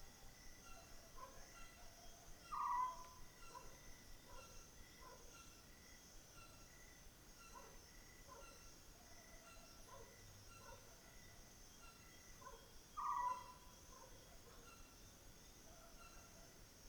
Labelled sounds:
African Scops Owl (Otus senegalensis)
- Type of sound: song